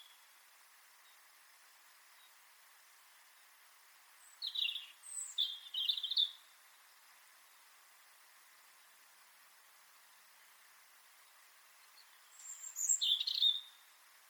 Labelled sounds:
European Robin (Erithacus rubecula)
- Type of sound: song